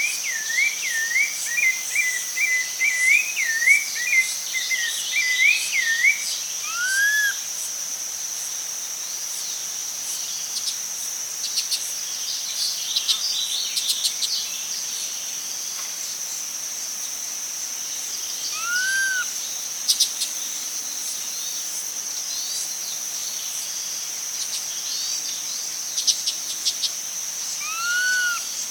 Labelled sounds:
Swainson's Flycatcher (Myiarchus swainsoni)